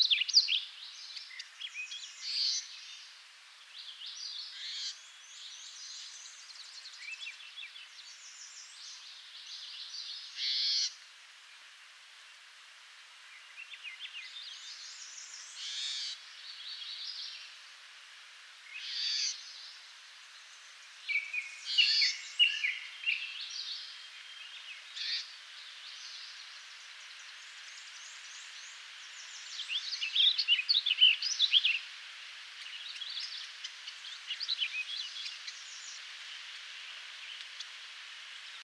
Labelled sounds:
Warbling Vireo (Vireo gilvus)
- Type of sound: song